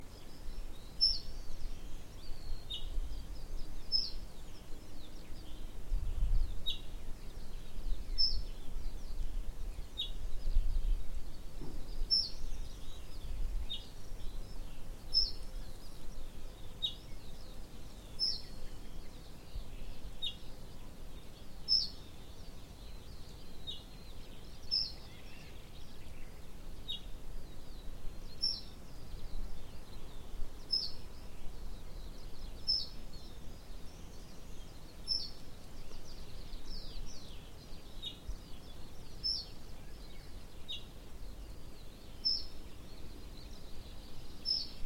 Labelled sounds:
Ortolan Bunting (Emberiza hortulana)
- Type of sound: alarm call
- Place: Westhavelland (near Havelaue), Brandenburg, Germany
- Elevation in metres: 27
- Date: 2014-05-13 11:30